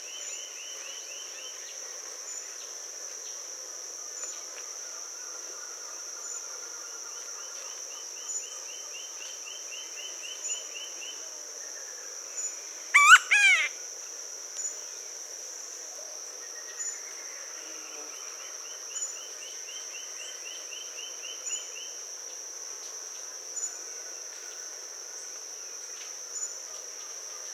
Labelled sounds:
Scaly-breasted Woodpecker (Celeus grammicus)
- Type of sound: call